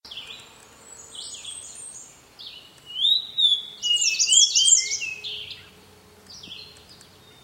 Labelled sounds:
Red Fox Sparrow (Passerella iliaca)
- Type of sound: song
- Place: Florence, Florence, Wisconsin, United States
- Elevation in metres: 360
- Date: 2013-06-20 10:30